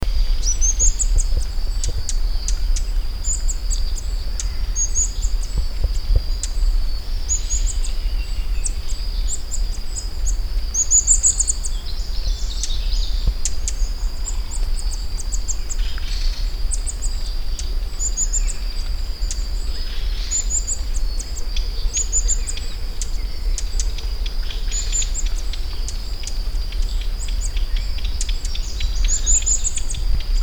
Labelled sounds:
Green Jery (Neomixis viridis)
- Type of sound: call, song
- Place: Bemanevika, Bealanana District, Mahajanga Province, Madagascar
- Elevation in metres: 1600
- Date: 2020-12-03 15:45